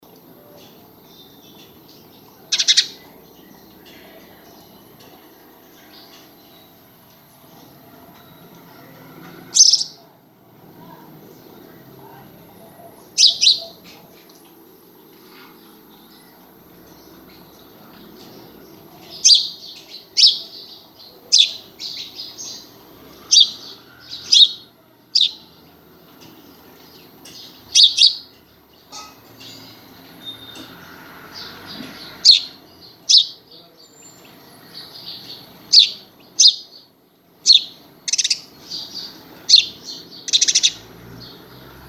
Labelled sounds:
House Sparrow (Passer domesticus)
- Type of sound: call, song
- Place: New Vadde, Vasco-da-gama, South Goa, Goa, India
- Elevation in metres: 40
- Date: 2014-07-25 10:30